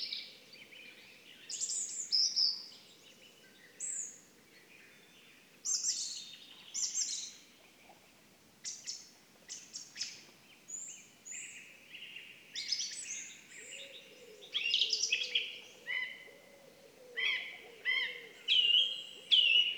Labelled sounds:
Song Thrush (Turdus philomelos)
- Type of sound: song